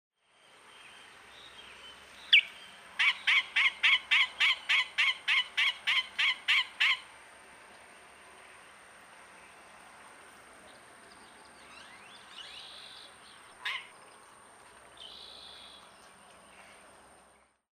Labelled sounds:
Altamira Oriole (Icterus gularis)
- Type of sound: call
- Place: Santa Ana National Wildlife Refuge, Texas, United States
- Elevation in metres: 30
- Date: 2015-05-12 13:42